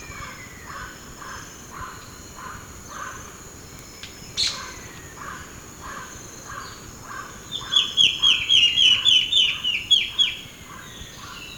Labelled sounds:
Stub-tailed Antbird (Sipia berlepschi)
- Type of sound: duet